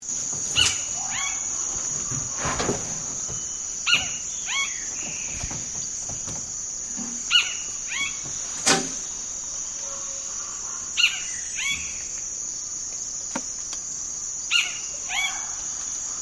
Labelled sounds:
Plain-crowned Spinetail (Synallaxis gujanensis)
- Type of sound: song
- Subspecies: huallagae
- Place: Explor Napo Lodge (canopy walkway), Peru
- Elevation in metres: 110
- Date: 2008-11-28 09:00